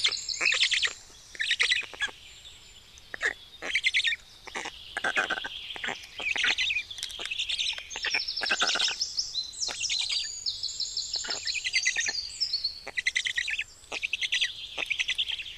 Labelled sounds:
Black Stork (Ciconia nigra)